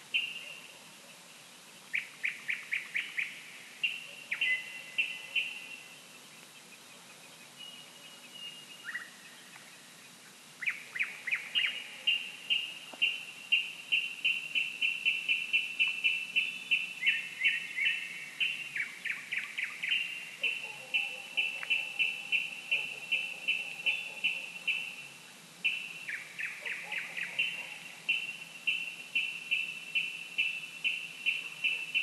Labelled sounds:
Water Rail (Rallus aquaticus)
- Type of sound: song